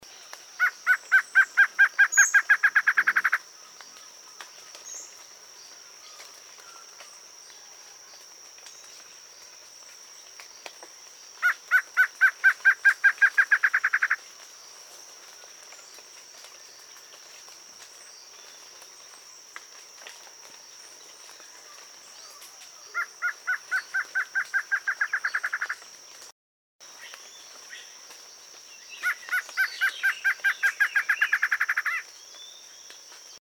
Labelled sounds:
Sooretama Slaty Antshrike (Thamnophilus ambiguus)
- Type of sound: song
- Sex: male
- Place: Reserva Natural da Vale do Rio Doce, ES, Brazil
- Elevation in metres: 40
- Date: 2004-03-15 06:41